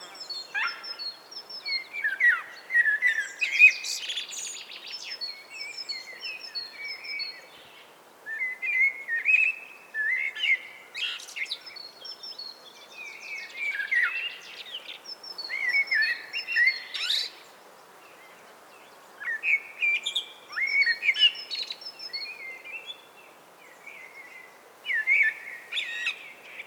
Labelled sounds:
Common Blackbird (Turdus merula)
- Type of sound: song